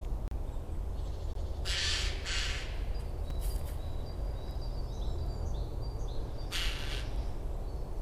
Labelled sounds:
Eurasian Jay (Garrulus glandarius)
- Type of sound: call
- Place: Dahme-Spreewald (near Heidesee), Brandenburg, Germany
- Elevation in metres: 40
- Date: 2014-02-24 09:35